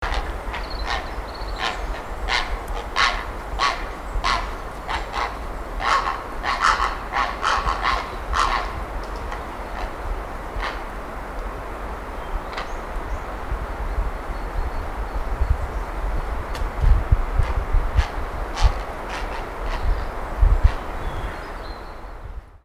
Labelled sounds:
Grey Heron (Ardea cinerea)
- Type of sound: call, flight call
- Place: Saunja, Lääne-Nigula Parish, Lääne maakond, Estonia
- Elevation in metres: 20
- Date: 2016-04-16 12:17
- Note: Calls from colony. Also 4 breeding Great Egrets!